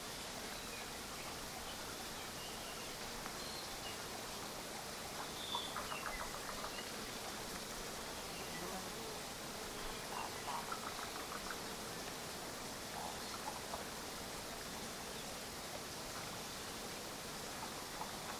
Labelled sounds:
Akohekohe (Palmeria dolei)
- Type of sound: call, song
- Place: TNC Waikamoi Preserve, Maui County, Hawaii, United States
- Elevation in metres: 1700
- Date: 2010-09-21 10:16
- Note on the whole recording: Quiet varied mumbling of 'akohekohe. The longer sections of this probably constitutes an 'akohekohe "song", since they resemble 'apapane singing in structure. The two distant rising whistles in the background are also 'akohekohe calls. TNC Waikamoi Preserve, during the 2010 Maui Forest Birds Recovery Project TNC Waikamoi Rare Bird Survey. Sony PCM-M10, internal microphones, converted from 96/16 WAV using Audacity, and high pass filtered with settings 200Hz, 6dB to reduce wind noise